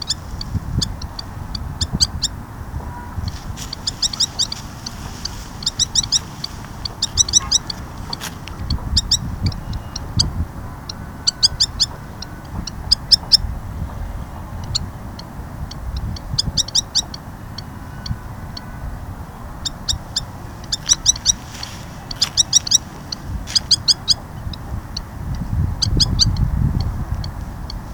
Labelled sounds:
Spur-winged Lapwing (Vanellus spinosus)
- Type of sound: alarm call, call, flight call
- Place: Limawa (by the bank of River Benue) Jimeta, Adamawa, Nigeria
- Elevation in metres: 150
- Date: 2020-11-27 17:30